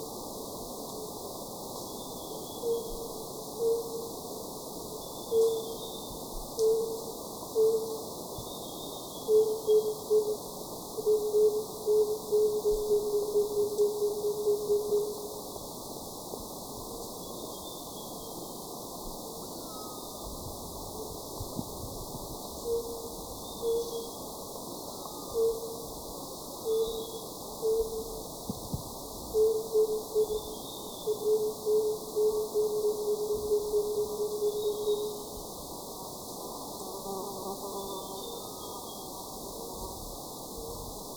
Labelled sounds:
Tambourine Dove (Turtur tympanistria)
- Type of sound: call